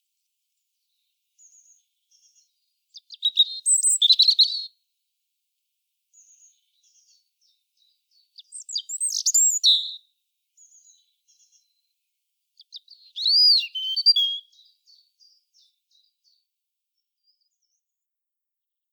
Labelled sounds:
European Robin (Erithacus rubecula)
- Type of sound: song